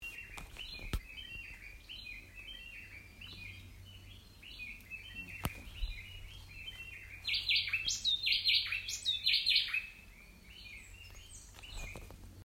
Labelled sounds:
Grey-breasted Wood Wren (Henicorhina leucophrys)
- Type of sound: duet, song
- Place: Mindo, San Miguel de los Bancos, Pichincha, Ecuador
- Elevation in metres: 1400
- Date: 2019-09-07 08:30